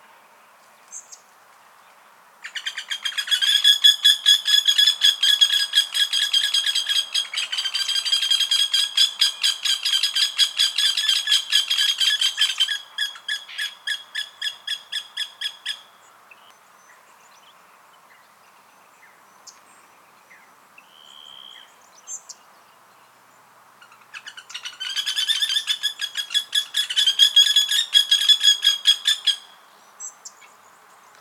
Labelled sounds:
Nubian Woodpecker (Campethera nubica)
- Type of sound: song